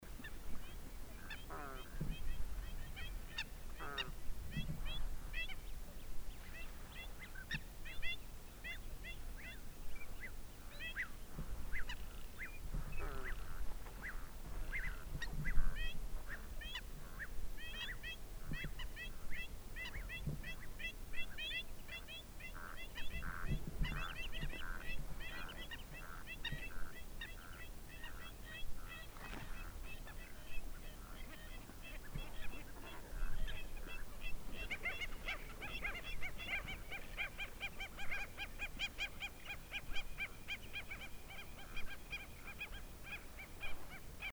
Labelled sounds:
Andean Flamingo (Phoenicoparrus andinus)
- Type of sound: call
- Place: A 4 km al SW de Abra Pampa, Jujuy, Argentina
- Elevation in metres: 3500
- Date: 2012-02-13 13:00